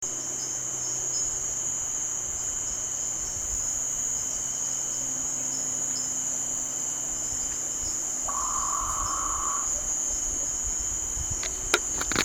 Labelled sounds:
Northern Potoo (Nyctibius jamaicensis)
- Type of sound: song
- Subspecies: mexicanus
- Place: Guanaja, Roland´s Garden Guesthouse, Honduras
- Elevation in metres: 70
- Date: 2018-04-15 19:00